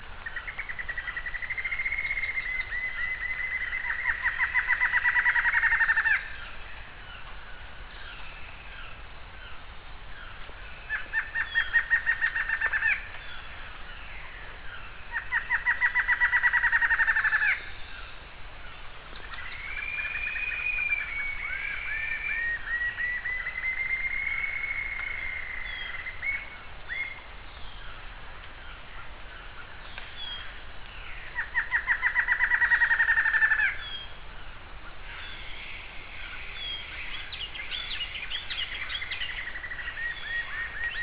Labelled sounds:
Lined Antshrike (Thamnophilus tenuepunctatus)
- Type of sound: song
- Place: Sumaco road, Napo, Ecuador
- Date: 2006-02-15 08:00
- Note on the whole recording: ID certainty 100%. (Archiv. tape 192 side A track 8 seq. C)